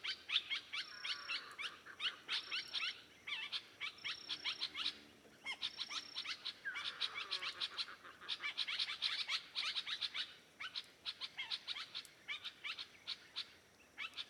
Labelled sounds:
Dark-capped Bulbul (Pycnonotus tricolor)
- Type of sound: call